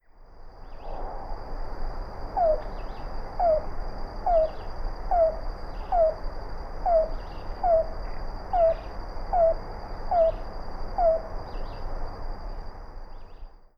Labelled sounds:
Pearly-breasted Cuckoo (Coccyzus euleri)
- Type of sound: song
- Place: Salseiro, Vidal Ramos, Santa Catarina, Brazil
- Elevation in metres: 430
- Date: 2010-12-20 15:45